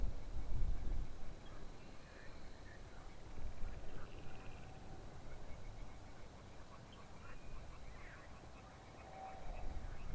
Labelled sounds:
Water Rail (Rallus aquaticus)
- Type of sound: call, flight call
- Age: adult
- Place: Arrondissement d'Abbeville (near Noyelles-sur-Mer), Somme, Hauts-de-France, France
- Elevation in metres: 10
- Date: 2021-06-21 00:52